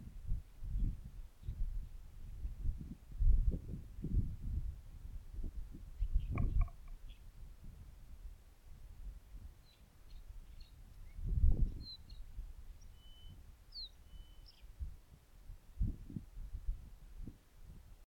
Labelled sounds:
Arabian Lark (Eremalauda eremodites)
- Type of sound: flight call
- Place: AlUla, Al Madinah Province, Saudi Arabia
- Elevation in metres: 950
- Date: 2020-12-31 09:00
- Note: Encountered a flock of 35+ birds at this location. Mostly recorded alarm and flight calls and a little faint singing. Here is the flight call "prrp" with the "squeaky swingset" of a Bar-tailed Lark in the background